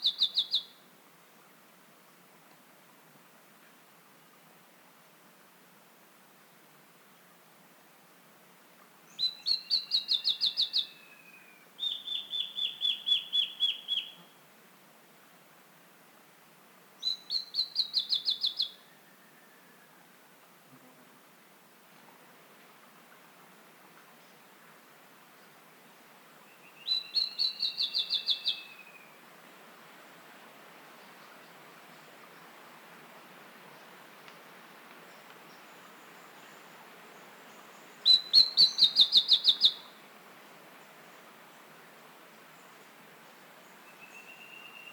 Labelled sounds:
Dull-mantled Antbird (Sipia laemosticta)
- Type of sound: Loudsong and calls